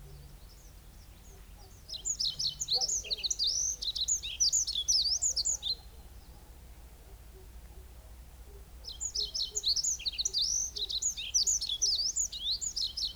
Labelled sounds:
Olive-backed Pipit (Anthus hodgsoni)
- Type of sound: song